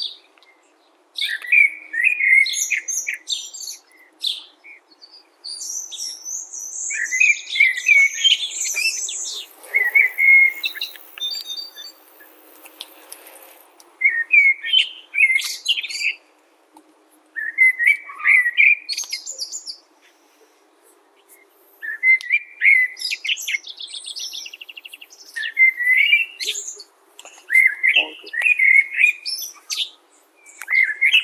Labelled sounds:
Common Blackbird (Turdus merula)
- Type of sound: song